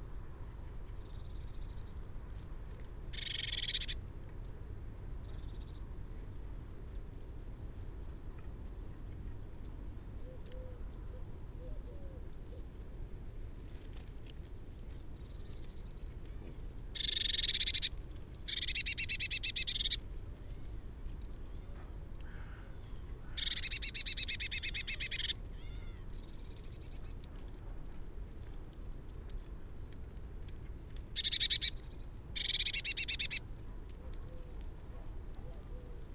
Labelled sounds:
Eurasian Blue Tit (Cyanistes caeruleus)
- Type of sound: call